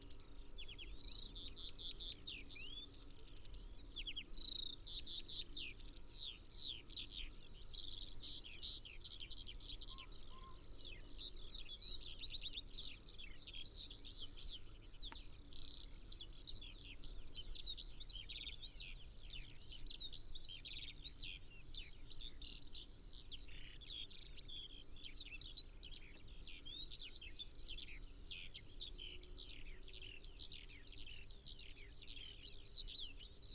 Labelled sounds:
Eurasian Skylark (Alauda arvensis)
- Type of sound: song
- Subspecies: arvensis
- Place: Ryedale District (near West Lutton), North Yorkshire, England, United Kingdom
- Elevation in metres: 120
- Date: 2023-04-17 04:54